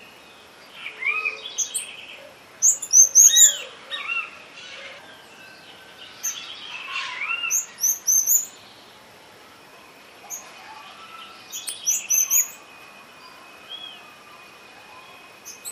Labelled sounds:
Crowned Slaty Flycatcher (Griseotyrannus aurantioatrocristatus)
- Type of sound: song